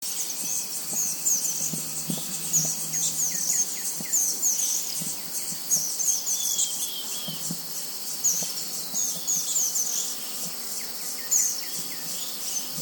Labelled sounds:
Variegated Flycatcher (Empidonomus varius)
- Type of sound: song
- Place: Monte Alegre, Telêmaco Borba, Paraná, Brazil
- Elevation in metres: 850
- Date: 2015-02-26 07:00
- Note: FCF01382 - Fonoteca Casa da Floresta